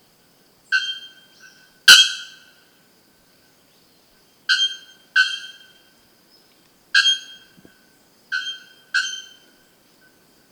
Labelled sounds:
Bare-throated Bellbird (Procnias nudicollis)